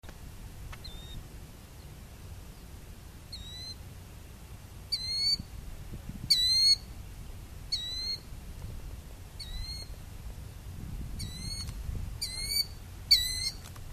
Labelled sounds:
Killdeer (Charadrius vociferus)
- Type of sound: flight call
- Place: Cabo Peñas (near Viodo), Asturias, Principado de Asturias, Spain
- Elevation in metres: 100
- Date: 2019-11-26 12:30